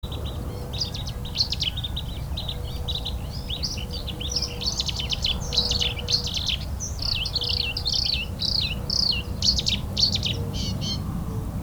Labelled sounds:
Cetti's Warbler (Cettia cetti)
- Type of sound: song
- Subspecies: albiventris
- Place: Khromtau District, Aktobe, Kazakhstan
- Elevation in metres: 260
- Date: 2014-04-28 06:30